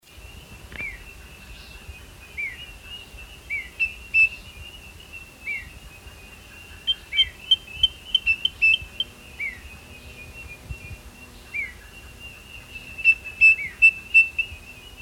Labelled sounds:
Santa Marta Bush Tyrant (Myiotheretes pernix)
- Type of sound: call
- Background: Turdus fuscater (call), Ochthoeca diadema (call)
- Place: Magdalena: San Lorenzo ridge, Sierra Nevada de Santa Marta, Colombia
- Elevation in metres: 2600
- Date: 2007-02-09 05:50
- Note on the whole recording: Humid forest. Krabbe (2008) cut 4. Tape reference: A 634-650